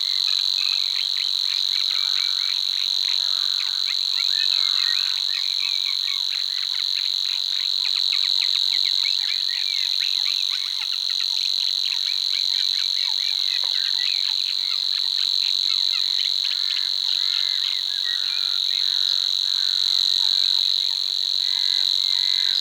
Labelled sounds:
Savi's Warbler (Locustella luscinioides)
- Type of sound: song